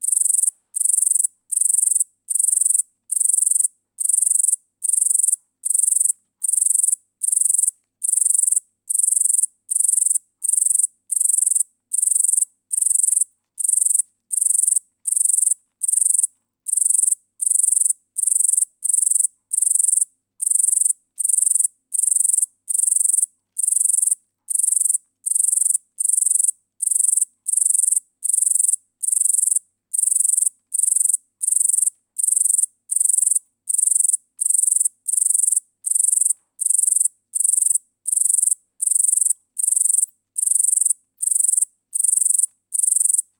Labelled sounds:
Calabrian Green Bush-cricket (Tettigonia silana)
- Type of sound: calling song
- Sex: male
- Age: adult
- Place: Calabria, Sra. Castagna, above Corigliano Calabro, 18VI2010, loc4, Italy
- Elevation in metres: 739
- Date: 2010-06-25
- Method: studio recording